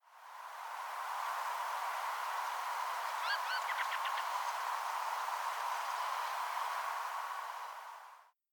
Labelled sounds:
Fieldfare (Turdus pilaris)
- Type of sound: nocturnal flight call
- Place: Stockholm, Stockholm Municipality, Stockholms län, Sweden
- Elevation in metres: 40
- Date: 2020-10-12 22:30